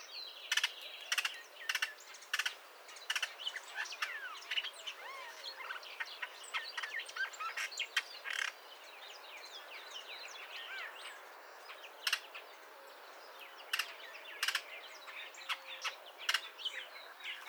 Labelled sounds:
Hooded Oriole (Icterus cucullatus)